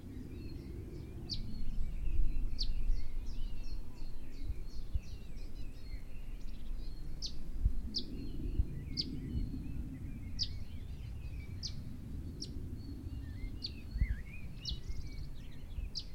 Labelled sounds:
Eastern Bonelli's Warbler (Phylloscopus orientalis)
- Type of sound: call